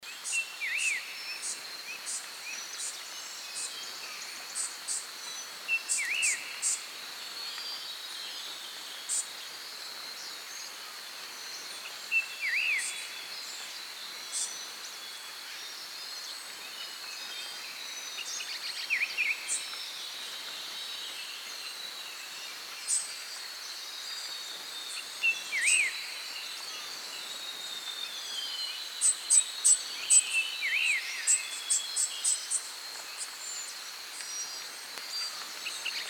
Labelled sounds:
Philippine Bulbul (Hypsipetes philippinus)
- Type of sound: song
- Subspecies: saturatior
- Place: New Bataan, Compostela Valley, Davao Region, Philippines
- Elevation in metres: 1300
- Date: 2020-02-14 06:09